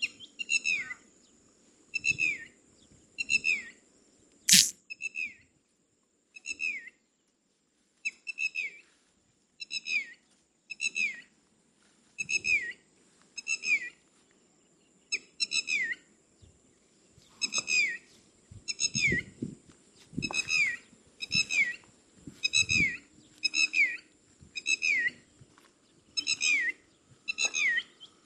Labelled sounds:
Red-wattled Lapwing (Vanellus indicus)